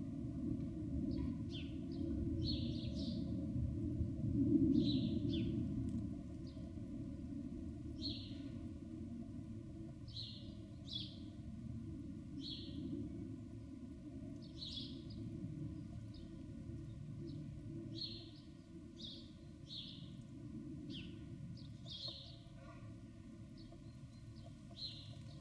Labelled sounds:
House Sparrow (Passer domesticus)